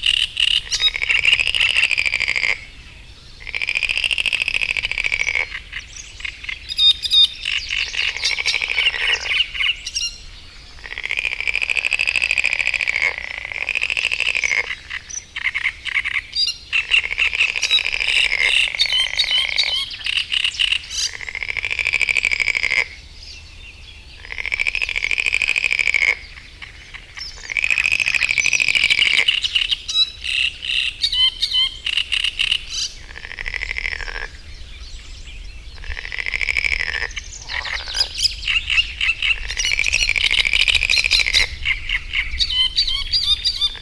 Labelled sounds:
Marsh Frog (Pelophylax ridibundus)
- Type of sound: advertisement call